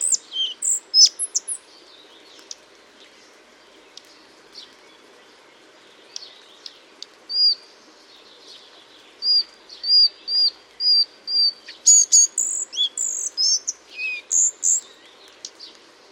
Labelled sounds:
Collared Flycatcher (Ficedula albicollis)
- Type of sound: song